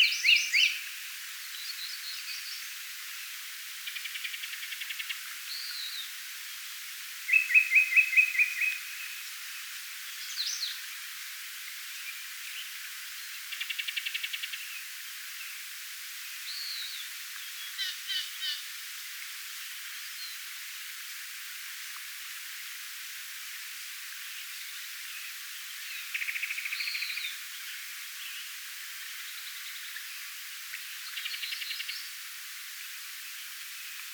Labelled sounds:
Yellow-breasted Chat (Icteria virens)
- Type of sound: song